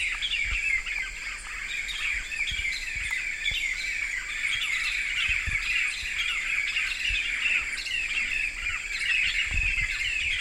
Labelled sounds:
Black Nunbird (Monasa atra)